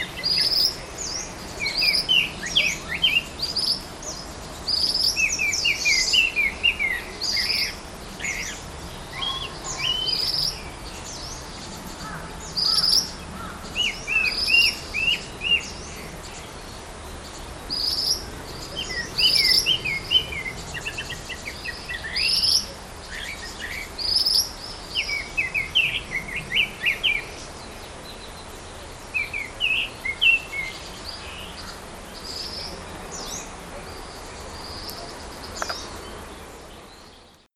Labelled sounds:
Japanese Thrush (Turdus cardis)
- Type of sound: song